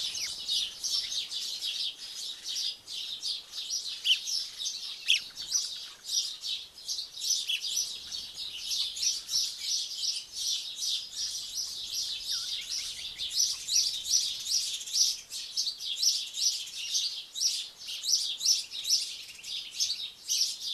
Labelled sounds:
House Sparrow (Passer domesticus)